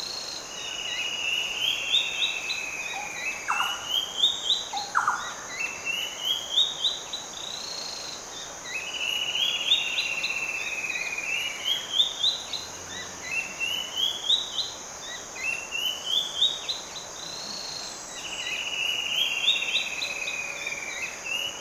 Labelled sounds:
Grey-throated Leaftosser (Sclerurus albigularis)
- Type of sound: song